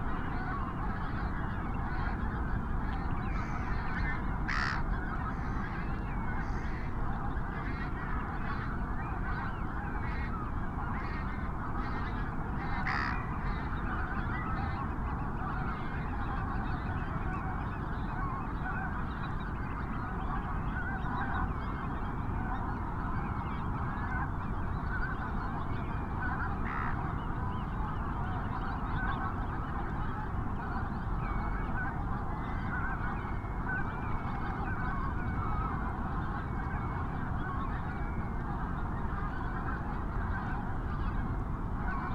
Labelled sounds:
Pink-footed Goose (Anser brachyrhynchus)